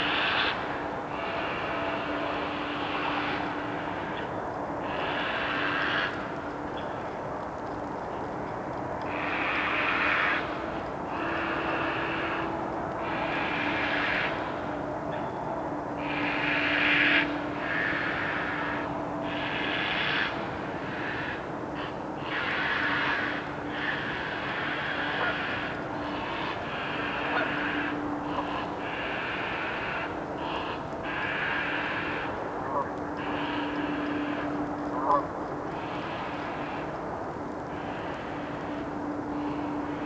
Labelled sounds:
Grey Heron (Ardea cinerea)